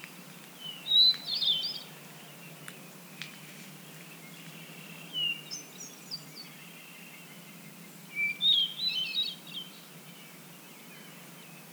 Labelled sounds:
Hermit Thrush (Catharus guttatus)